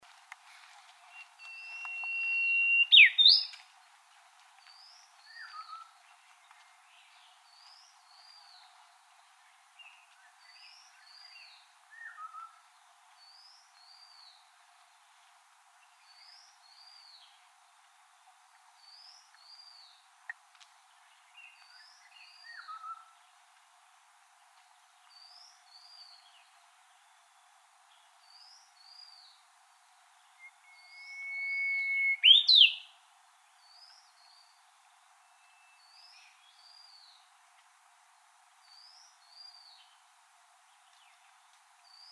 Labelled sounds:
Brown-flanked Bush Warbler (Horornis fortipes)
- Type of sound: song
- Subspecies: davidianus
- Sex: male
- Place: Hong Kong, Tai Mo Shan, Tsuen Wan District, New Territories, China
- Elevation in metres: 700
- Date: 2016-05-23 08:30